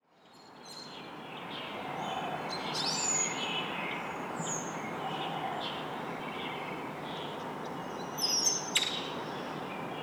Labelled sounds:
Chinese Blackbird (Turdus mandarinus)
- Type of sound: alarm call, call
- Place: Tianlin Community, Shanghai, China
- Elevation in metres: 10
- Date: 2024-01-12 07:03